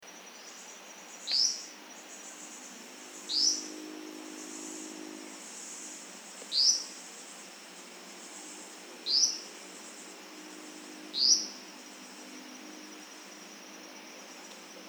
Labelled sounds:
Yellow-olive Flatbill (Tolmomyias sulphurescens)
- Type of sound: song
- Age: adult
- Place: Reserva Ecológica dos Petroleiros, Tinguá, Nova Iguaçu, RJ, Brazil
- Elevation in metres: 140
- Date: 2013-04-18 17:00